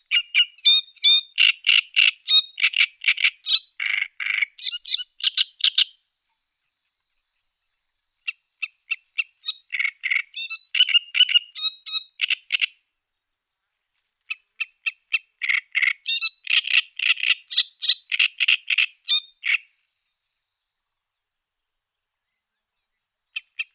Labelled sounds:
Great Reed Warbler (Acrocephalus arundinaceus)
- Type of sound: song